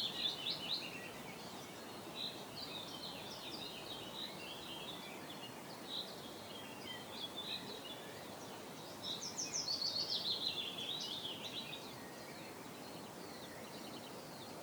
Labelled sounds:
Willow Warbler (Phylloscopus trochilus)
- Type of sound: song